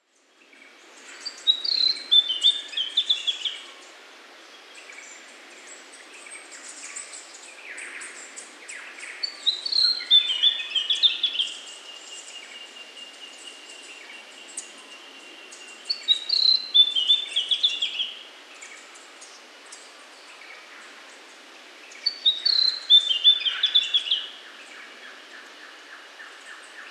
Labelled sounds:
Flame Robin (Petroica phoenicea)
- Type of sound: song
- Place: New England National Park, New South Wales, Australia
- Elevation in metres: 1400
- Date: 2016-07-19 07:30